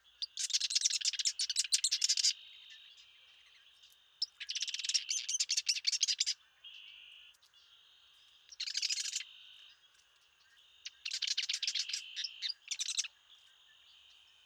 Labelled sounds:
Marsh Wren (Cistothorus palustris)
- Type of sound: song